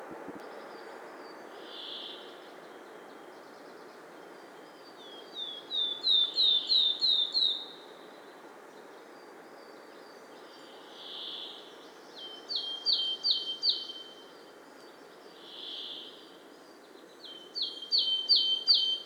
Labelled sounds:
Willow Tit (Poecile montanus)
- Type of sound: song
- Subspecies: baicalensis
- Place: Kabansky District, Buryatia, Russian Federation
- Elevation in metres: 440
- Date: 2019-06-26 05:00